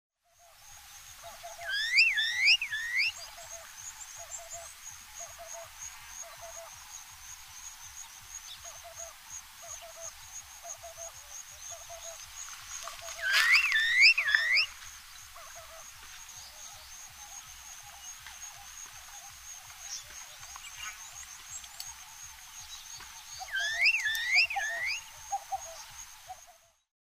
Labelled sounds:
Chestnut-bellied Starling (Lamprotornis pulcher)